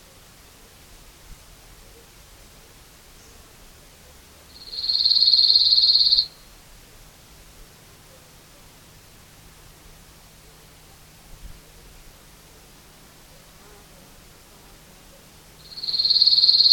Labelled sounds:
Cirl Bunting (Emberiza cirlus)
- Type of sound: song